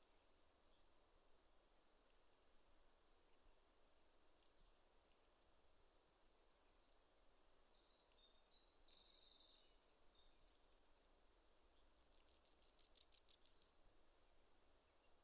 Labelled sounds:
Blackpoll Warbler (Setophaga striata)
- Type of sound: song